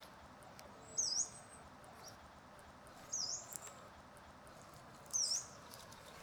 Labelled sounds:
Yellow-browed Warbler (Phylloscopus inornatus)
- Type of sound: call
- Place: Zaragoza, Zaragoza, Aragón, Spain
- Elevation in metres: 200
- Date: 2016-10-21 12:00